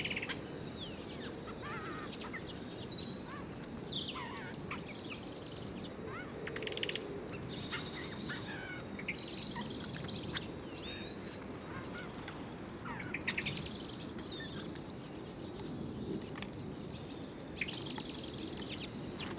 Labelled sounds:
Eurasian Jay (Garrulus glandarius)
- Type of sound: song
- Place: Marly-le-Roi, Yvelines, Île-de-France, France
- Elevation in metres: 130
- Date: 2018-03-17 09:00